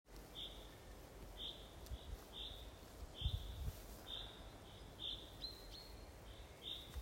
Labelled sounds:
Common Chaffinch (Fringilla coelebs)
- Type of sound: call, "rain call"
- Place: Forest, Poland
- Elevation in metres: 143
- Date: 2022-04-26 18:00